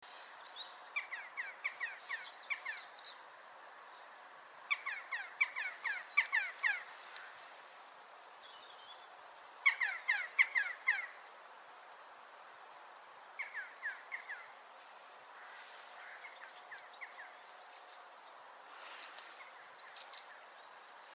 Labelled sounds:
Western Jackdaw (Coloeus monedula)
- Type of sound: flight call
- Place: Neuenheimer Feld, Rhein-Neckar-Kreis (near Heidelberg), Karlsruhe, Baden-Württemberg, Germany
- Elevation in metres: 110
- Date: 2018-12-25 11:08